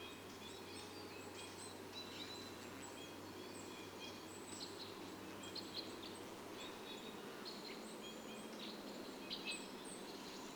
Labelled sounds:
Two-barred Crossbill (Loxia leucoptera)
- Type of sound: call